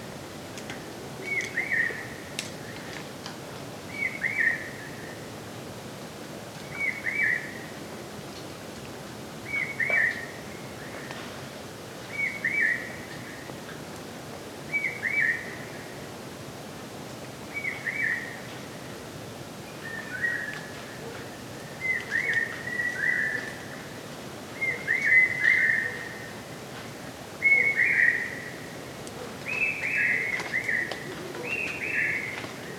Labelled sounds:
Large Hawk-Cuckoo (Hierococcyx sparverioides)
- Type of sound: song